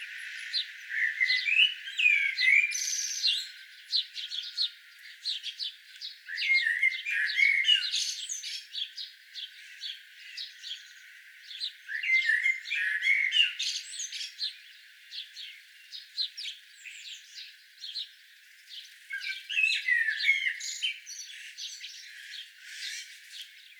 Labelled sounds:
Common Blackbird (Turdus merula)
- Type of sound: song